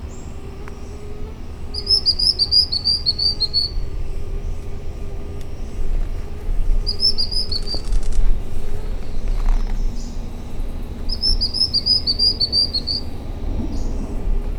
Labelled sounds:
White-bibbed Antbird (Myrmoderus loricatus)
- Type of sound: song